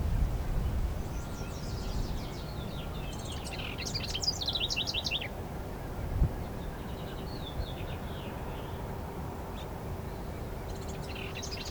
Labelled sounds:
House Wren (Troglodytes aedon)
- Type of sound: song
- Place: Great Falls, Cascade County, Montana, United States
- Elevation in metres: 1000
- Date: 2016-06-03 14:13